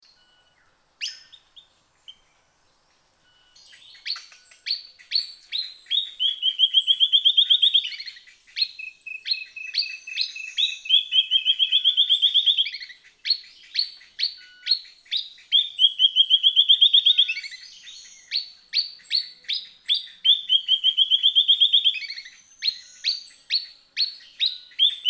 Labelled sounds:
Scaly-throated Leaftosser (Sclerurus guatemalensis)
- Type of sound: song
- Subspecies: salvini
- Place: Milpe, Pichincha, Ecuador
- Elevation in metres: 1100
- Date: 2012-08-25 07:00
- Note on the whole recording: song in response to playback of XC108578. While singing the bird was perched out of sight not far off the ground in a dense tangle in the understory of dense foothill forest. The cut gets better (more on target) towards the end of the cut